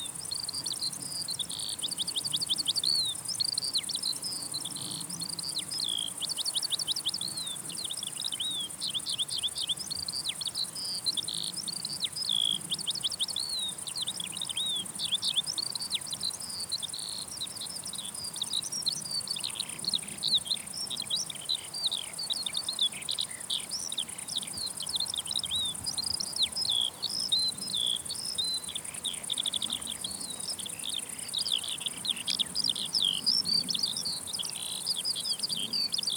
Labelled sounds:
Eurasian Skylark (Alauda arvensis)
- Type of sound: song